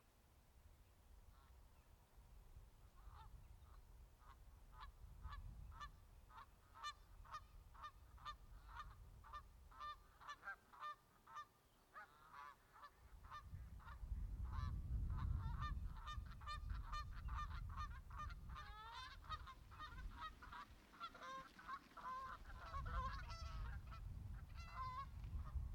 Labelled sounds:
Canada Goose (Branta canadensis)
- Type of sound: call
- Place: Pitsford Reservoir -- Scaldwell Bay, United Kingdom
- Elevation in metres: 100
- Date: 2021-01-28 12:00